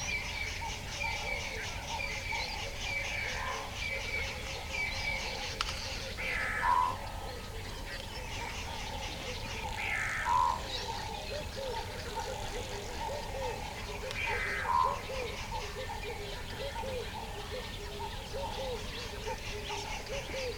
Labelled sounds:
Tropical Boubou (Laniarius major)
- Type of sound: duet